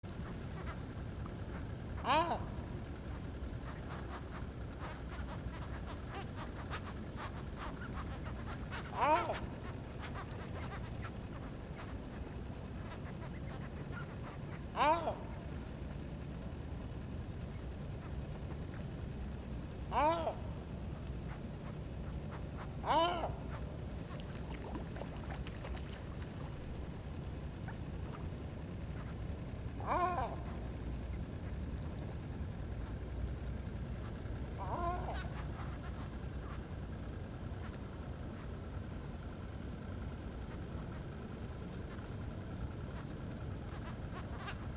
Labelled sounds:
Caspian Gull (Larus cachinnans)
- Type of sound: call
- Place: Cheboksarskiy Rayon, Chuvashia Republic, Russian Federation
- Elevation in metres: 60
- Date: 2019-09-06 18:00